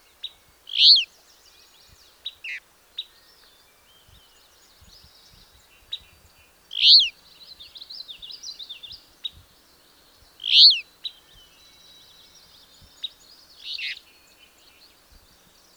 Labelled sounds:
Alder Flycatcher (Empidonax alnorum)
- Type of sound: call